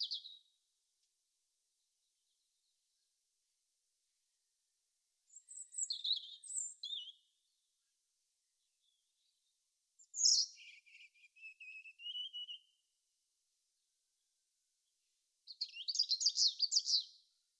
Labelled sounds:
European Robin (Erithacus rubecula)
- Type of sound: song